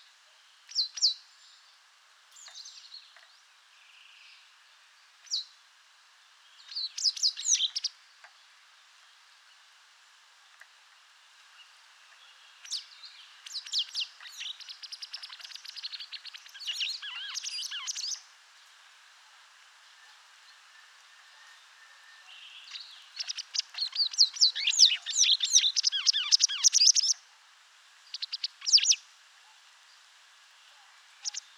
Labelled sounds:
White Wagtail (Motacilla alba)